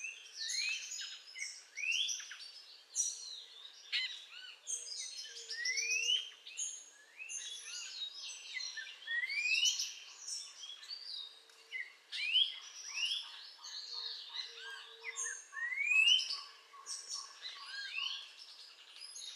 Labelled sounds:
Cinnamon-bellied Saltator (Saltator grandis)